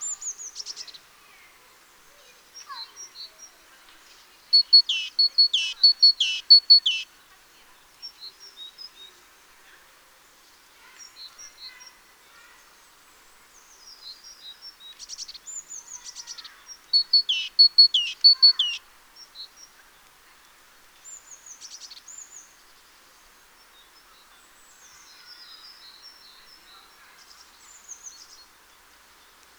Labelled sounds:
Great Tit (Parus major)
- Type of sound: song